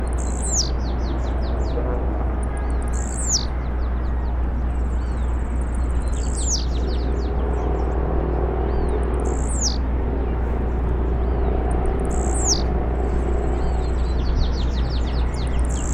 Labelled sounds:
Blue-black Grassquit (Volatinia jacarina)
- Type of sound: song
- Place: Girardota, Antioquia, Colombia
- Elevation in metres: 1500
- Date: 2015-11-24 06:30
- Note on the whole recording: Grabación modificada sin alterar los factores temporales del canto